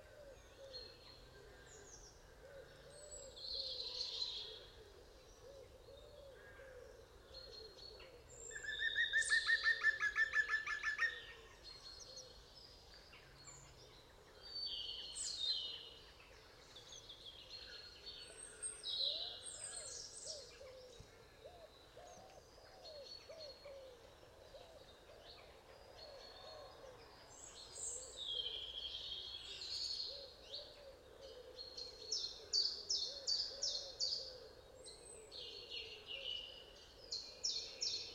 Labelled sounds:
European Green Woodpecker (Picus viridis)